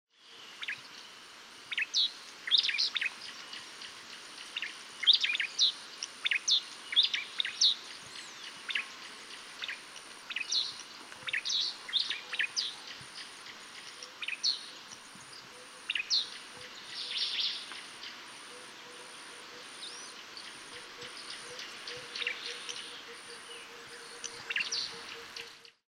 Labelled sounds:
Singing Cisticola (Cisticola cantans)